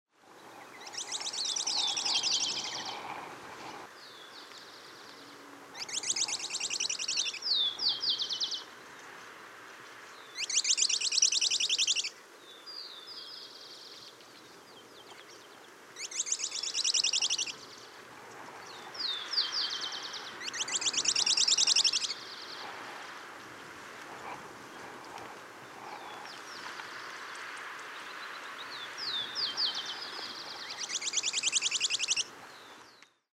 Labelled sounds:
Sharp-billed Canastero (Asthenes pyrrholeuca)
- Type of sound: song
- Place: Sierra Baguales, XII Regiòn, Chile
- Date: 2018-12-14 06:00